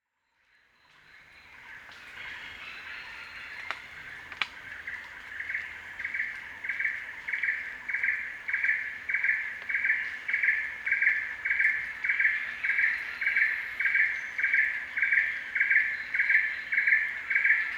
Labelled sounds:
Blue-eared Barbet (Psilopogon duvaucelii)
- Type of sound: song
- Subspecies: cyanotis
- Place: Kaeng Krachan National Park, Ban Krang, KM 15-18, Phetchaburi, Thailand
- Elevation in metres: 320
- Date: 2017-12-11 07:30